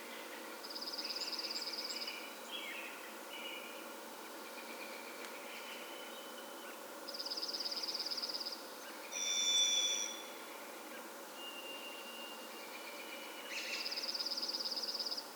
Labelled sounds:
Varied Thrush (Ixoreus naevius)
- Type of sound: song